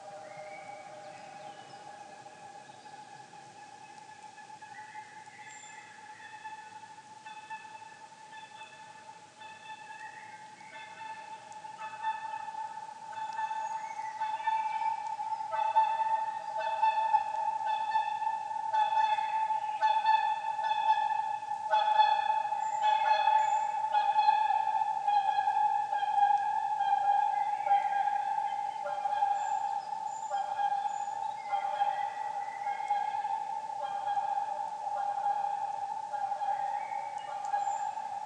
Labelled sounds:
Whooper Swan (Cygnus cygnus)
- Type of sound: call